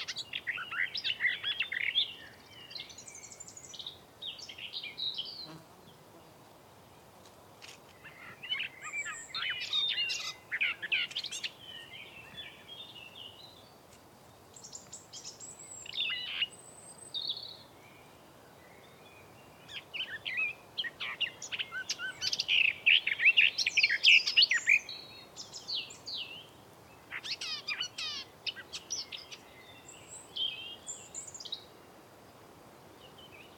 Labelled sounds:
Garden Warbler (Sylvia borin)
- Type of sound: song